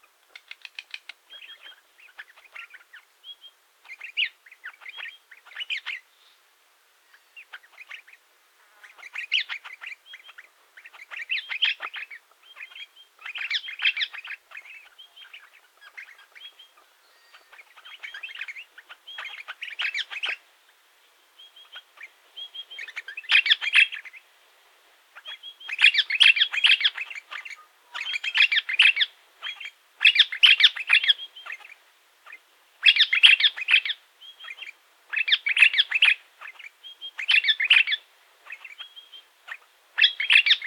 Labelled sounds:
Crimson Rosella (Platycercus elegans)
- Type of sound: call, song
- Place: Canberra, Australian Capital Territory, Australia
- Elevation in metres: 850
- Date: 2017-03-22 11:00
- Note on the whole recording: Various calls